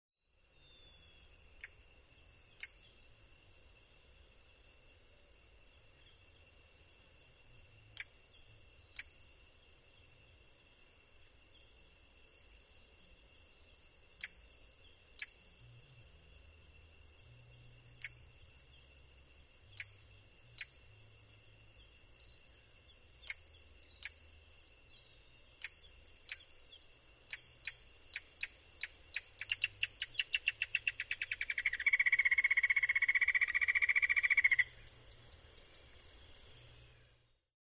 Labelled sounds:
Blue Malkoha (Ceuthmochares aereus)
- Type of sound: song
- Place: Atewa Range, Sagyimase, Ghana
- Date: 2022-03-11 17:30